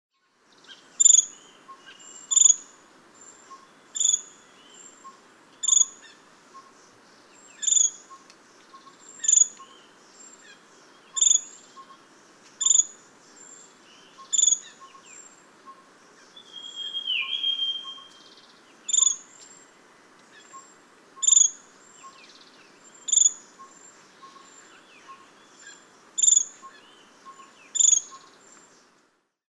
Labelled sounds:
Rufous Sibia (Heterophasia capistrata)
- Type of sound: call
- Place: Chopta, Kedarnath NP, Uttarakhand, India
- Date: 2019-04-18 14:30